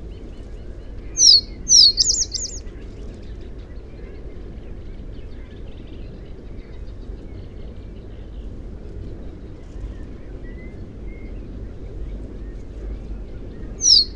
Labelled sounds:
Common Reed Bunting (Emberiza schoeniclus)
- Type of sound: song